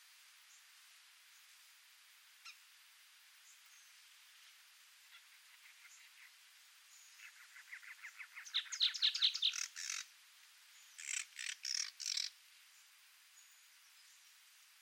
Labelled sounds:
Canyon Towhee (Melozone fusca)
- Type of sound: song